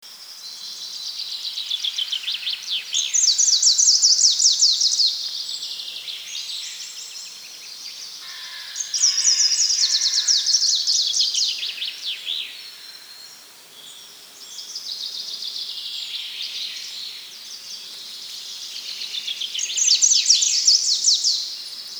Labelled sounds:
Greenish Warbler (Phylloscopus trochiloides)
- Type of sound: song
- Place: Hel, pucki, pomorskie, Poland
- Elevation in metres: 10
- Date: 2018-06-02 06:25
- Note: same as XC420085